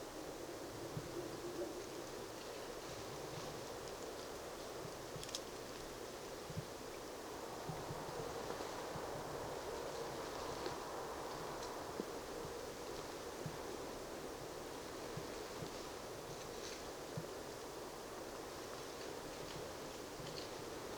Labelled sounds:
Tawny Owl (Strix aluco)
- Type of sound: song